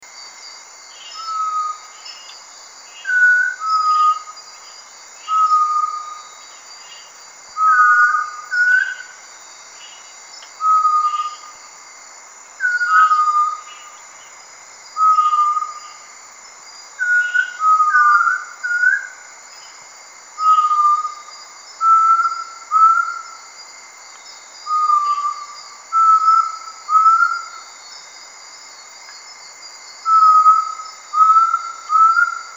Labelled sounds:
Tawny-faced Quail (Rhynchortyx cinctus)
- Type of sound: song
- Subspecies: cinctus
- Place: Cerro Pirre (middle), Panama
- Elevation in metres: 600
- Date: 2016-12-12